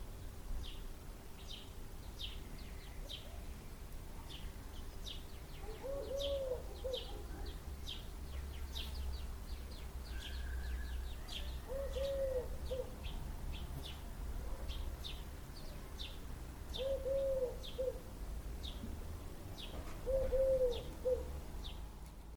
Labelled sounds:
Eurasian Collared Dove (Streptopelia decaocto)
- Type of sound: song